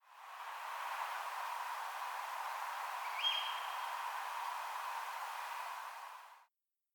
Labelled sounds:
Eurasian Oystercatcher (Haematopus ostralegus)
- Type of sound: nocturnal flight call
- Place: Stockholm, Stockholm Municipality, Stockholms län, Sweden
- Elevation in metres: 40
- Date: 2020-08-25 02:30